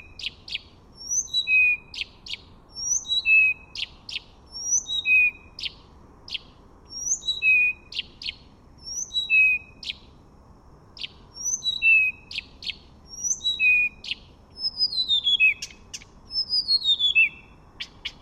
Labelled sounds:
Blyth's Reed Warbler (Acrocephalus dumetorum)
- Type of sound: song